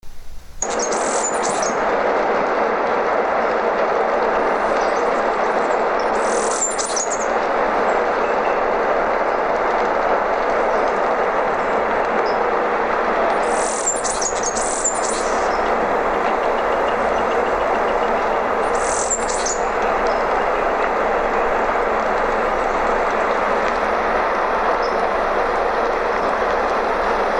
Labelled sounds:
Slaty Finch (Haplospiza rustica)
- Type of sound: song
- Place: Zamora-Chinchipe: Tapichalaca reserve, Quebrada Honda, Ecuador
- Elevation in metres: 2500
- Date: 2005-06-23 07:30